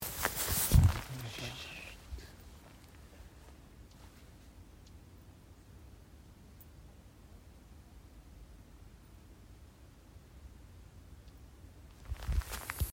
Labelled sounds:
Dusky Warbler (Phylloscopus fuscatus)
- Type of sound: call
- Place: Schoorl, Bergen, Noord-Holland, Netherlands
- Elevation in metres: 10
- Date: 2020-10-17 16:00